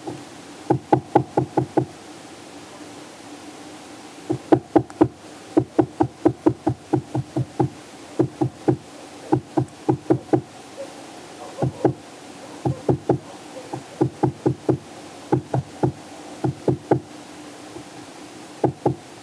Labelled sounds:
Black Woodpecker (Dryocopus martius)
- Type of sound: drumming